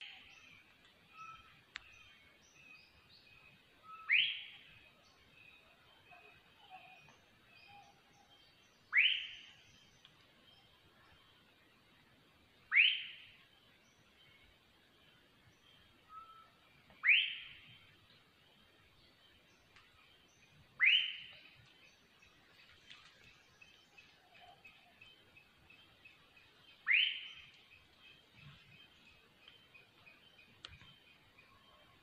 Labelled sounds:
Fülleborn's Boubou (Laniarius fuelleborni)
- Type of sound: call
- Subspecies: usambaricus
- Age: adult
- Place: Magamba, west usambara, Tanzania
- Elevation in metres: 1700
- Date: 2022-09-22 16:22